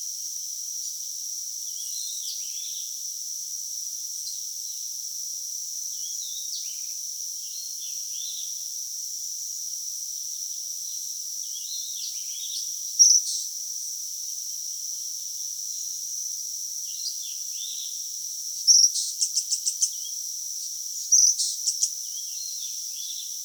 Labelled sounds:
Golden-crowned Emerald (Cynanthus auriceps)
- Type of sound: call, song
- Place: San Andrés de la Cal, Morelos, Mexico
- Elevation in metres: 1600
- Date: 2020-08-22 07:00